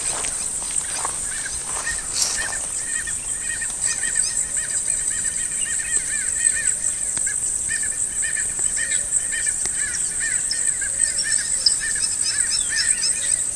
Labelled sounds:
White-bellied Bustard (Eupodotis senegalensis)
- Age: adult
- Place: Mairi (near Maiduguri), Jere, Borno, Nigeria
- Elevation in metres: 320
- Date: 2020-10-18 18:00
- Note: Open savannah with scattered trees in farmland. Sound coming from ground vegetation from distance outside the eastern perimeter fence of the university campus in the military patrol zone. This area is mostly treeless with ground vegetation which is wild grass and small shrubs in uncultivated areas and groundnuts and cowpea on farmland. The dominant cover is farmland. The area is not more than 5km from Lake Alau . My sightings of Double-Spurred Francolin, Green Sandpiper and Black-headed lapwing are mostly from this habitat. This sighting was at dusk with the Sun setting at a much earlier time at this time of year